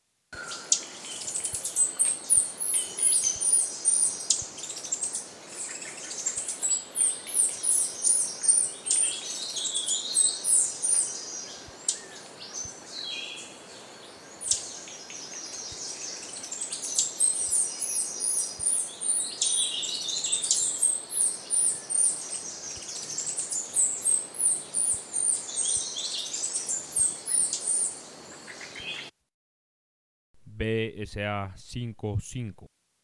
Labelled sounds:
Speckled Hummingbird (Adelomyia melanogenys)
- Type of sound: song
- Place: Río Gazaunta cuenca alta, Miralindo, Medina, Cundinamarca, Colombia
- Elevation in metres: 1200